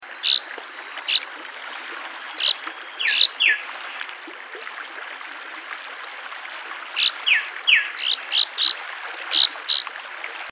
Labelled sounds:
White-winged Swallow (Tachycineta albiventer)
- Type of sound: call
- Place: Cristalino Jungle Lodge, MT, Brazil
- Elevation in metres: 250
- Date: 2009-10-05 09:00